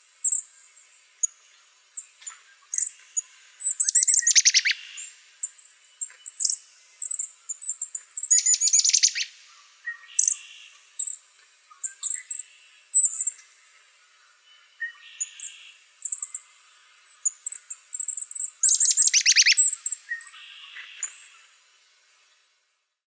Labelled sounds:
Golden-crowned Kinglet (Regulus satrapa)